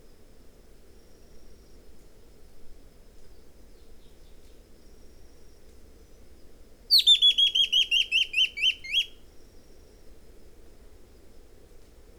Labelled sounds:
Lesser Woodcreeper (Xiphorhynchus fuscus)
- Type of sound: song
- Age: adult
- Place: Poções, Bahia, Brazil
- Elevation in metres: 950
- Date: 2020-10-07 17:15